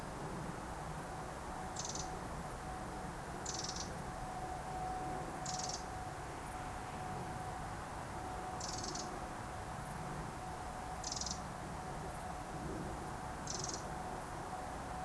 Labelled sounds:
Eurasian Wren (Troglodytes troglodytes)
- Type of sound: call
- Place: Aichtal nocmig, Stuttgart, Baden-Württemberg, Germany
- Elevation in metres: 380
- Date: 2023-08-02 05:45